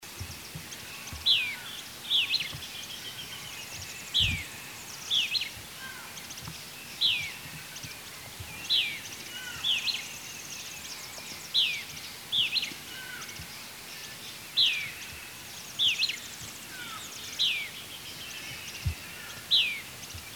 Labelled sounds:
Euler's Flycatcher (Lathrotriccus euleri)
- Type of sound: dawn song
- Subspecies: argentinus
- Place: Salta: Gallinato, 1370 m, Argentina
- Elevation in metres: 1400
- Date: 2015-10-28 06:21